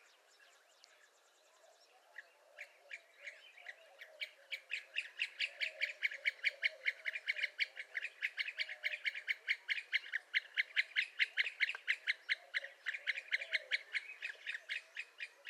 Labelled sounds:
Brown-crested Flycatcher (Myiarchus tyrannulus)
- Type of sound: call